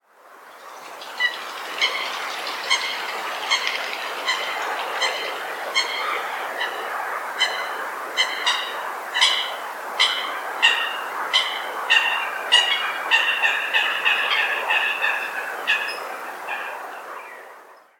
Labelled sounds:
Eurasian Coot (Fulica atra)
- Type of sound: call
- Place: Arrondissement de Bernay (near Pont-Audemer), Eure, Normandy, point A, France
- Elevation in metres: 0
- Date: 2024-02-02 16:44